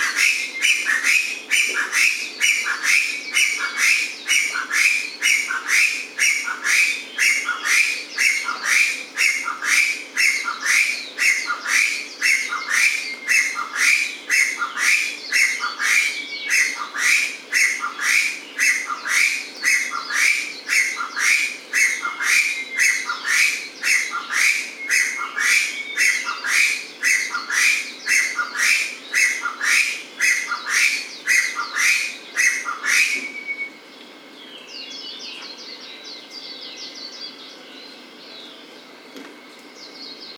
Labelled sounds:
Taiwan Bamboo Partridge (Bambusicola sonorivox)
- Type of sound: song